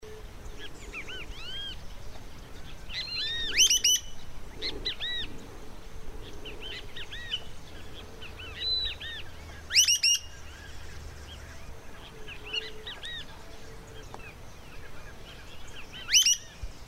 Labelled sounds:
Nutting's Flycatcher (Myiarchus nuttingi)
- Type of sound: song, piercing modulated whistle
- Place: Ursulo galvan, Nayarit, Mexico
- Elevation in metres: 30
- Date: 2014-03-06 08:55